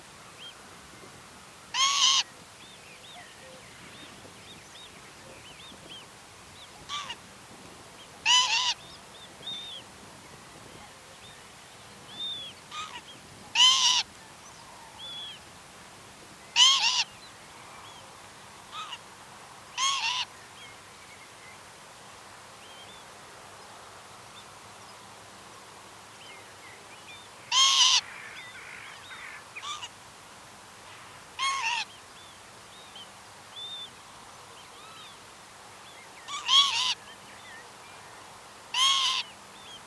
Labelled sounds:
Northern Lapwing (Vanellus vanellus)
- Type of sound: begging call, call
- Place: Wuustwezel, Antwerpen, Vlaanderen, Belgium
- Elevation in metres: 10
- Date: 2019-06-01 00:00
- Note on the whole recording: Pulli are the soft high call between the calls of the adult